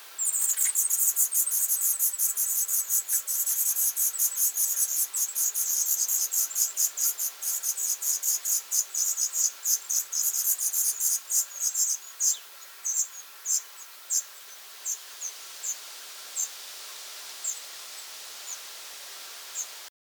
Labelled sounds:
Black Redstart (Phoenicurus ochruros)
- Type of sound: begging call
- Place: Kirchstr. Hagenheim/Hofstetten, near Landsberg, Oberbayern, Bayern, Germany
- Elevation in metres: 700
- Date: 2016-06-25 18:57